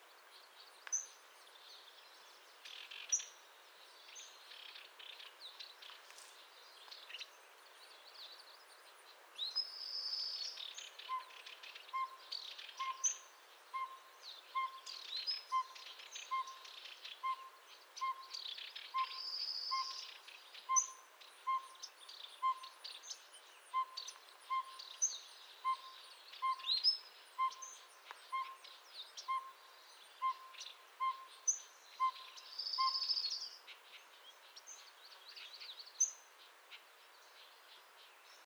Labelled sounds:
Northern Pygmy Owl (Glaucidium californicum)
- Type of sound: song